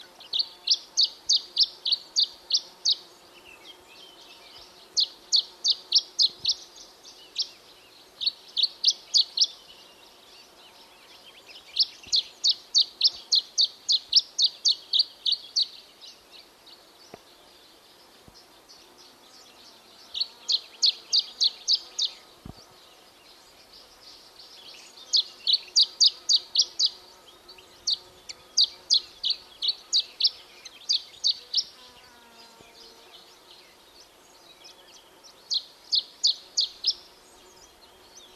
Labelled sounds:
Canary Islands Chiffchaff (Phylloscopus canariensis)
- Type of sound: song
- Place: Teno (near Los Silos), Santa Cruz de Tenerife, Canarias, Spain
- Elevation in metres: 500
- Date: 2019-02-28 10:00